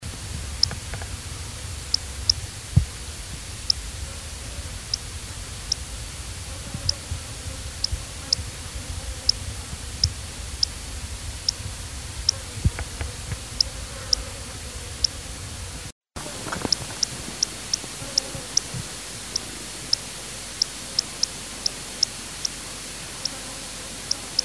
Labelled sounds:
Cream-winged Cinclodes (Cinclodes albiventris)
- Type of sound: call
- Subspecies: albiventris
- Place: Jujuy: Bahía Escondida, Laguna de Vilama, Argentina
- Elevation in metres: 4496
- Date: 2019-02-05 13:15